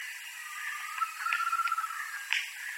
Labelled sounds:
Great Tinamou (Tinamus major)
- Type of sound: song
- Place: Pipeline road - begin, Panama
- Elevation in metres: 70
- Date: 2010-03-03 07:00